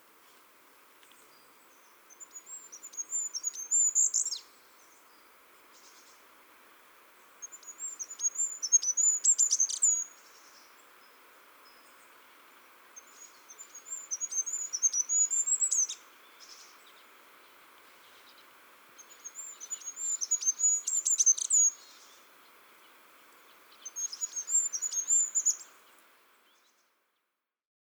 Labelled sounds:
Goldcrest (Regulus regulus)
- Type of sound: song